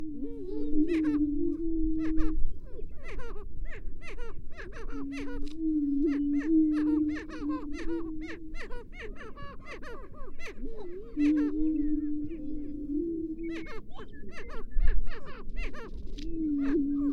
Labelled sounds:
Greater Prairie Chicken (Tympanuchus cupido)
- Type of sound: display
- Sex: male
- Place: Bledsoe Ranch (PRIVATE), Wray, Yuma County, Colorado, United States
- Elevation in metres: 1100
- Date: 2019-04-12 14:30